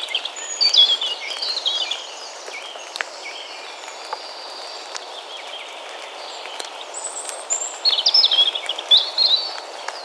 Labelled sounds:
European Robin (Erithacus rubecula)
- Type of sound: song